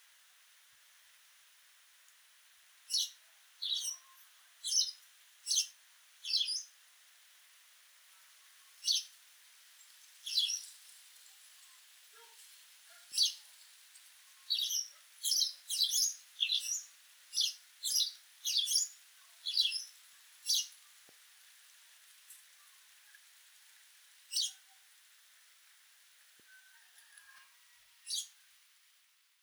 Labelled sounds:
Iago Sparrow (Passer iagoensis)
- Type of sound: call